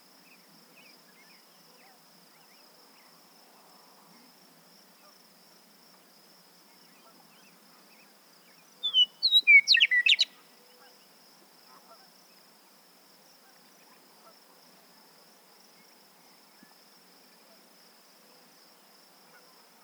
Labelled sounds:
Western Meadowlark (Sturnella neglecta)
- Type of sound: song